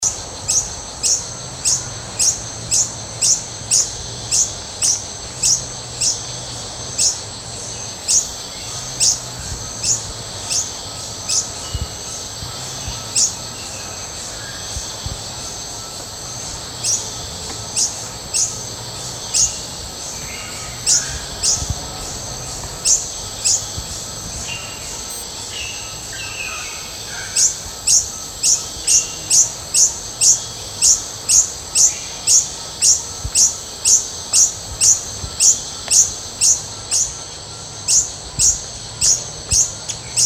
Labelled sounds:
Long-billed Hermit (Phaethornis longirostris)
- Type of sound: song
- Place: La Selva Biological Station, Sarapiqui, Heredia, Costa Rica
- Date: 2010-05-20 7:00